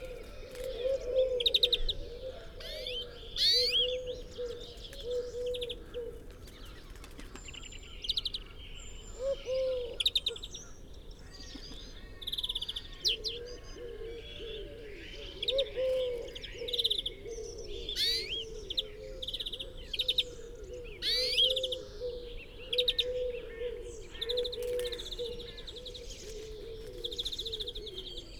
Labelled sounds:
European Greenfinch (Chloris chloris)
- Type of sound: call